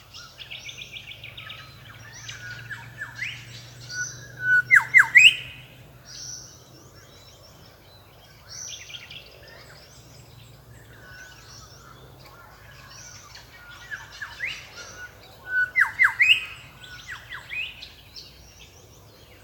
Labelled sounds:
Grey Shrikethrush (Colluricincla harmonica)
- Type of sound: song